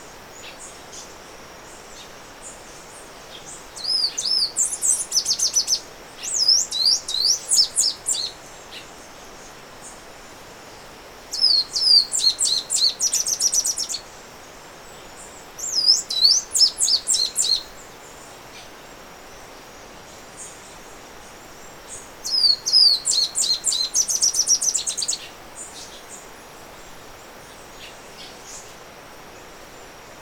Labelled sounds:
Tricolored Brushfinch (Atlapetes tricolor)
- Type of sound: song